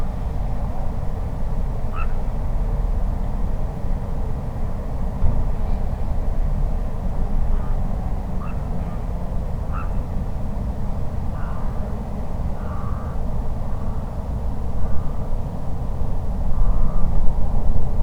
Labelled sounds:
Rook (Corvus frugilegus)
- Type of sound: call, flight call, nocturnal flight call
- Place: Saint-Gervais-en-Belin, Sarthe, Pays de la Loire, France
- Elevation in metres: 50
- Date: 2024-01-03 19:40
- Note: Enregistrement nocturne. Volume de l'enregistrement normalisé